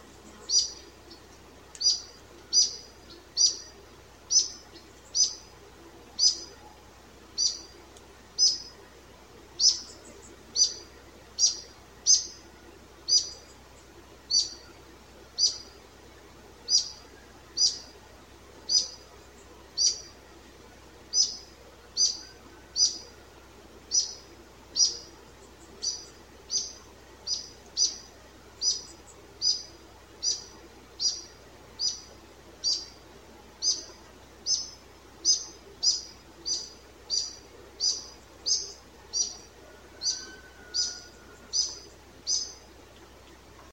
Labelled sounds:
Collared Flycatcher (Ficedula albicollis)
- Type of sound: alarm call